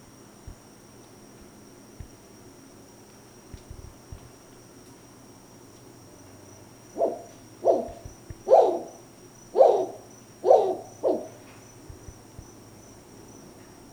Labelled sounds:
Mottled Owl (Strix virgata)
- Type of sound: call